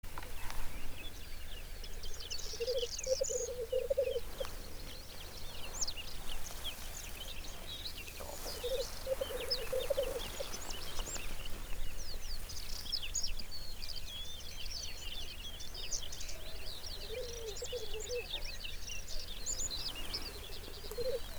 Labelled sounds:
Black Grouse (Lyrurus tetrix)
- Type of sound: song
- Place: Kilemarskiy Rayon, Mari El Republic, Russian Federation
- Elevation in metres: 90
- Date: 2018-05-17 02:30